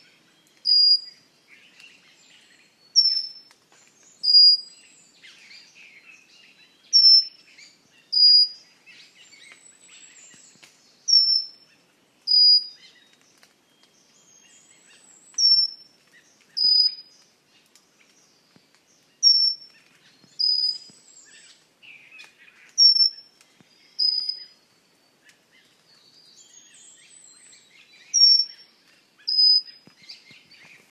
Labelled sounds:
Pygmy Cupwing (Pnoepyga pusilla)
- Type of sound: song